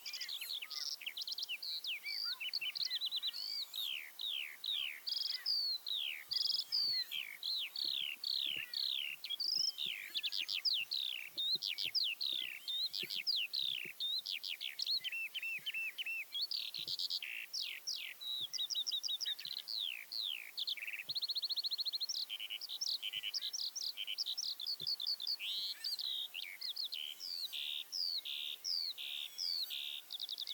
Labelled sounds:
Eurasian Skylark (Alauda arvensis)
- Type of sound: song